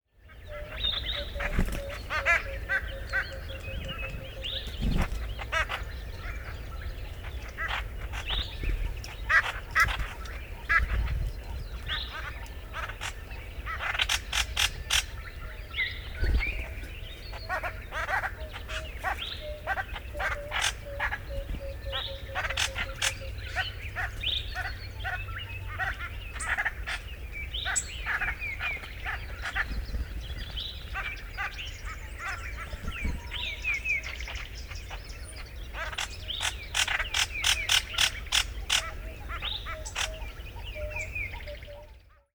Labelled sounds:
Terrestrial Brownbul (Phyllastrephus terrestris)
- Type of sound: call
- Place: Makhado Local Municipality (near Louis Trichardt), Vhembe District Municipality, Limpopo, South Africa
- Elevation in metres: 1100
- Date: 2023-09-03 07:00